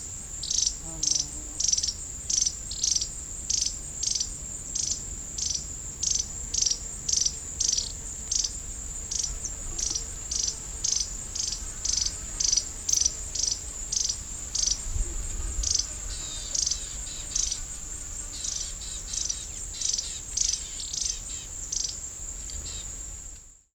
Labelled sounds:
Long-billed Crombec (Sylvietta rufescens)
- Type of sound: call